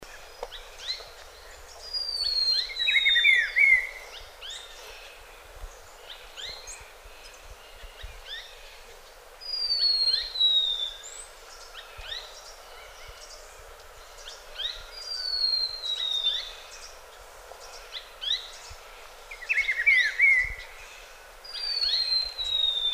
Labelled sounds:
Buff-breasted Mountain Tanager (Dubusia taeniata)
- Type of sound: song
- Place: R. N. Rio Blanco, Caldas, Colombia
- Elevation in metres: 2500
- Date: 2007-05-28 07:34